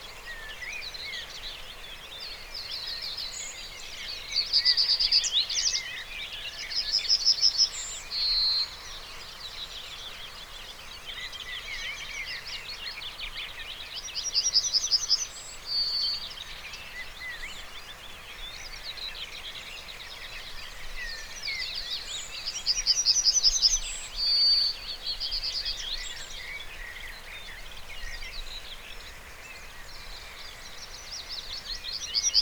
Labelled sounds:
Yellowhammer (Emberiza citrinella)
- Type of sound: song